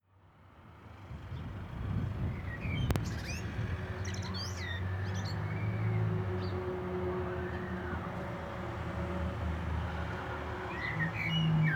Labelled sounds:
Common Blackbird (Turdus merula)
- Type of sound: song
- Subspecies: merula
- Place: Hochdorf / Enz, Baden-Württemberg, Germany
- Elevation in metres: 360
- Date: 2022-03-20 16:44